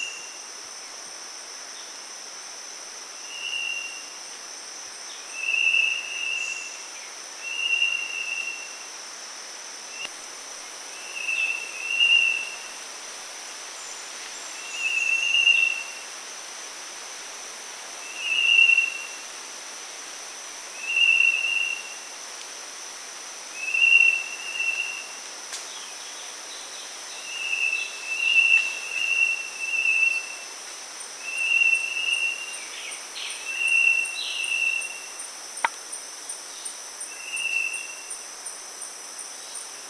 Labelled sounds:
White-capped Monarch (Monarcha richardsii)
- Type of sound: song
- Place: Kolombangara, Hambere-Camp Prof route 450-600m, New Georgia Group, Western Province, Solomon Islands
- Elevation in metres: 450
- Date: 2015-09-05 11:02